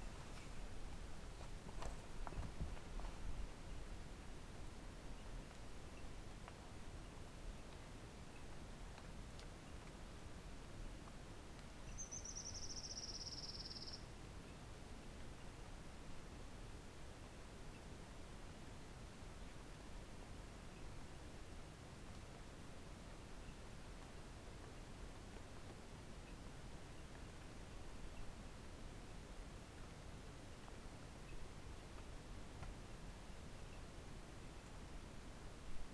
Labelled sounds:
White-browed Spinetail (Hellmayrea gularis)
- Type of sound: song